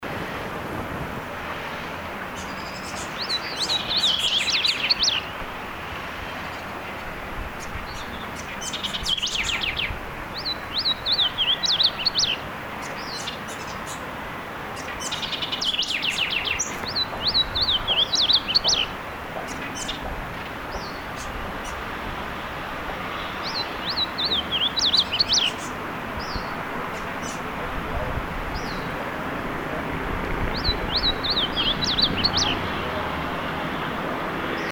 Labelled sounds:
Grey-crowned Yellowthroat (Geothlypis poliocephala)
- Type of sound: song
- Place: Tegucigalpa, Departamento de Francisco Morazán, Honduras
- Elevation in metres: 1000
- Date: 2019-07-24 06:30
- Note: Registrado en el campus de la UNAH, grabado con Olympus LS-P4